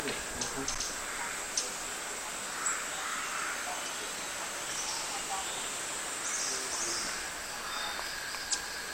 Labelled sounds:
Fire-breasted Flowerpecker (Dicaeum ignipectus)
- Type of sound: call
- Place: The Gap, Selangor, Malaysia
- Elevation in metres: 900
- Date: 2013-09-11 14:00